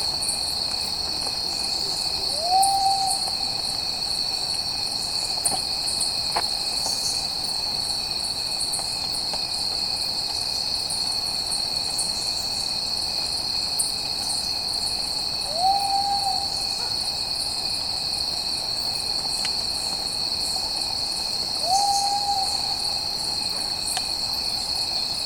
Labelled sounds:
Mottled Owl (Strix virgata)